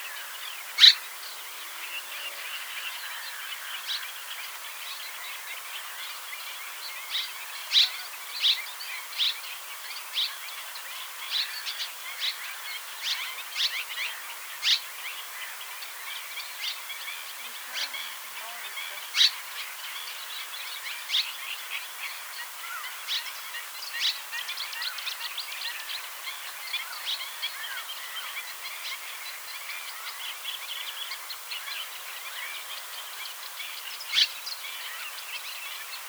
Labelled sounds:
Red-rumped Swallow (Cecropis daurica)